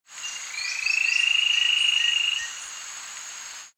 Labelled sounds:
Chestnut-winged Hookbill (Ancistrops strigilatus)
- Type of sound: call
- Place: ACTS Explornapo, Loreto, Peru
- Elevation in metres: 120
- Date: 2010-07-25 8:30